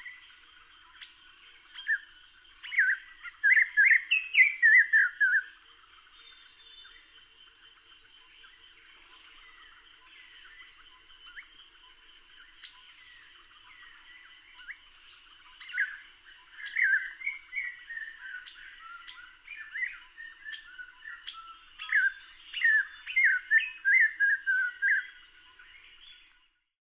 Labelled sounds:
Grey-headed Bristlebill (Bleda canicapillus)
- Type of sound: song